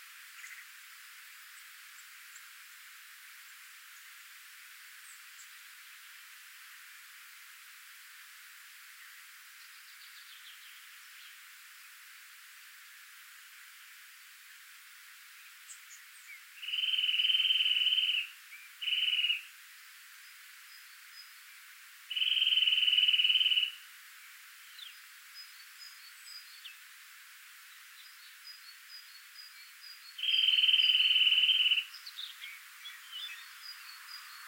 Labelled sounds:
Eurasian Nuthatch (Sitta europaea)